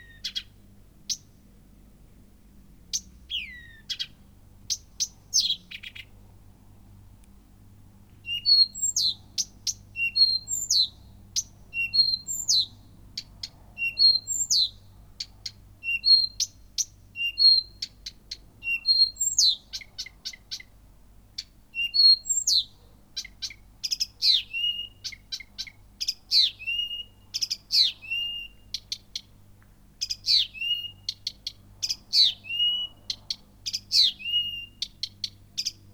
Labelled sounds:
Blyth's Reed Warbler (Acrocephalus dumetorum)